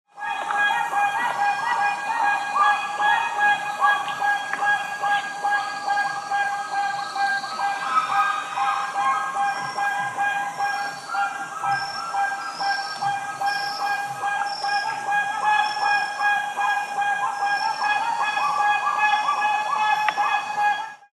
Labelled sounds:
Crested Guan (Penelope purpurascens)
- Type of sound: song
- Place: Tikal, Peten, Guatemala
- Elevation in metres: 260
- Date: 2008-09-25
- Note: Went berserk at dusk. Same birds on XC84359 and XC84360